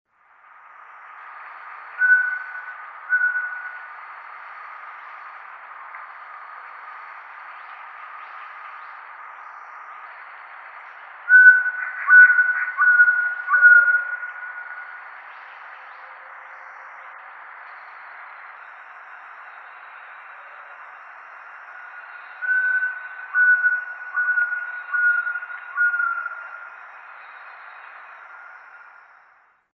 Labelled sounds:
Solitary Tinamou (Tinamus solitarius)
- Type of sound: song
- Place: Reserva Biologica Itabo, Alto Parana, Paraguay
- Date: 2000-09-05